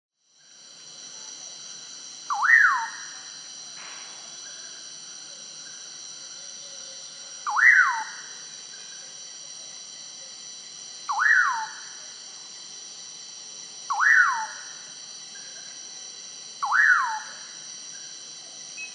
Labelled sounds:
Pauraque (Nyctidromus albicollis)
- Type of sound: call, song
- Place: Reserva Florestal Adolpho Ducke, Manaus, Amazonas, Brazil
- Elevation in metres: 80
- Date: 2014-07-18 19:00